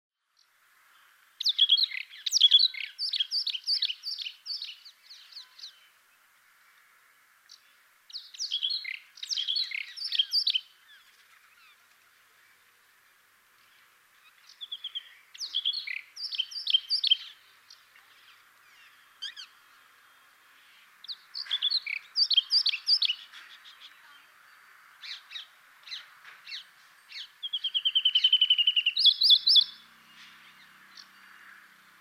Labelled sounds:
Brown Rock Chat (Oenanthe fusca)